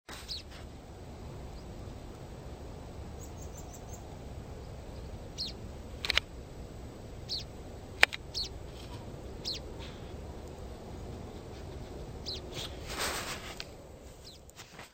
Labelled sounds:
Richard's Pipit (Anthus richardi)
- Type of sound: flight call, alarm
- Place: Predosa, Alessandria, Piedmont, Italy
- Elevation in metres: 220
- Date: 2013-12-05 11:30